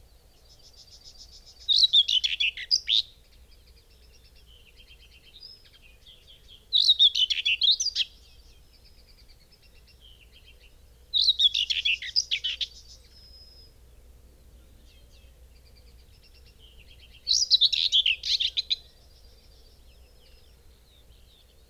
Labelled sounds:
Common Whitethroat (Curruca communis)